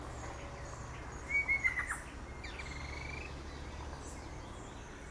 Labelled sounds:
Masked Antpitta (Hylopezus auricularis)
- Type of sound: call
- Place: Puerto Hamburgo, Riberalta, Beni, Bolivia
- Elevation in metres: 155
- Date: 2011-09-17 06:22
- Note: Natural vocalisation. Distance to mic. 8m, not seen